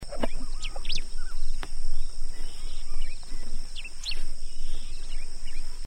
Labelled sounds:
Bristled Grassbird (Schoenicola striatus)
- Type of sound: song
- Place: Kaziranga National Park, Assam near park entrance, India
- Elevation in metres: 80
- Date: 2011-04-13 06:40